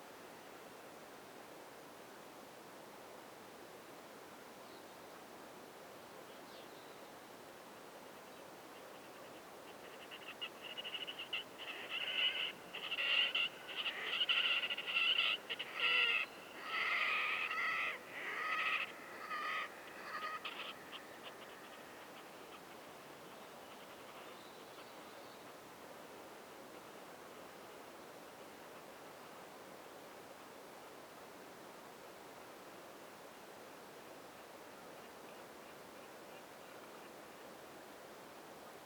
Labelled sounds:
Red-necked Grebe (Podiceps grisegena)
- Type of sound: song